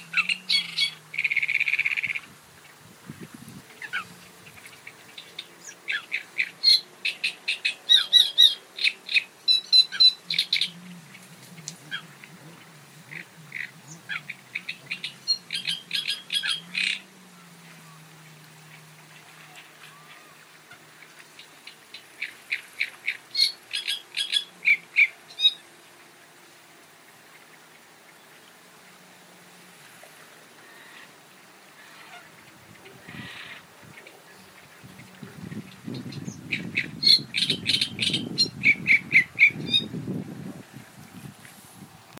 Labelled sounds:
Great Reed Warbler (Acrocephalus arundinaceus)
- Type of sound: song